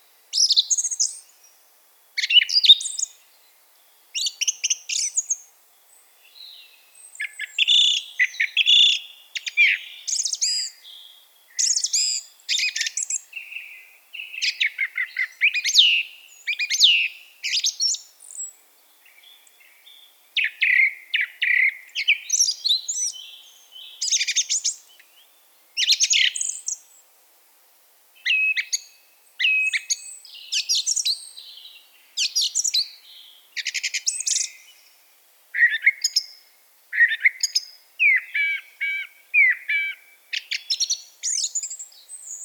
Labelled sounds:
Song Thrush (Turdus philomelos)
- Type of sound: song